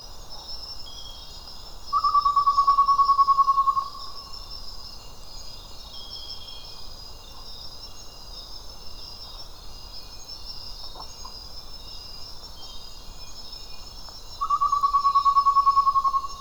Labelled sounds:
Amazonian Pygmy Owl (Glaucidium hardyi)
- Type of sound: song
- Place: Iracema falls, Presidente Figueiredo, Amazonas, Brazil
- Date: 2006-07-17 05:30
- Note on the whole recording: ID certainty 100%. (Archiv. tape 391 side A track 4 seq. C)